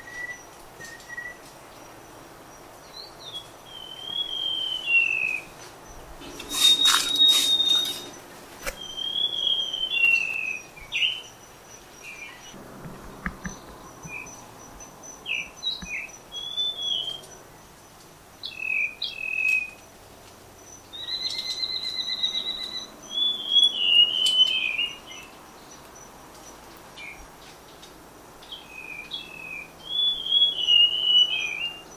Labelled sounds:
White-tailed Flycatcher (Cyornis concretus)
- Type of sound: song